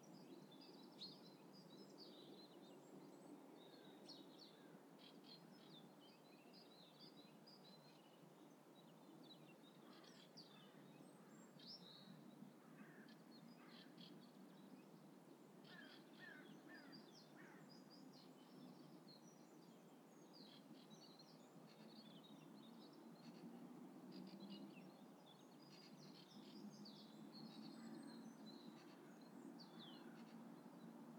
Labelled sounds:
Carrion Crow (Corvus corone)